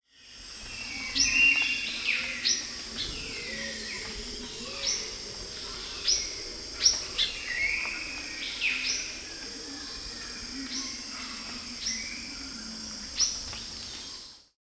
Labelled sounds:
Yellow-bellied Longbill (Toxorhamphus novaeguineae)
- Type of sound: call
- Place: near Malagufuk, Klasow Valley, Sorong, Papua Barat, Indonesia
- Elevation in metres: 100
- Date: 2019-08-20 08:30